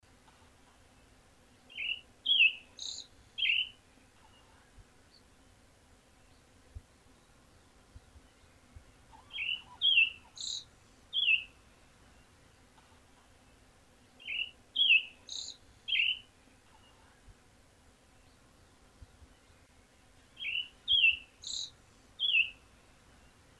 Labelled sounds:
Austral Thrush (Turdus falcklandii)
- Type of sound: song
- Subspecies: magellanicus
- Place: Olmué, Quinta Región, Chile
- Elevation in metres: 180
- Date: 2012-12-30 09:00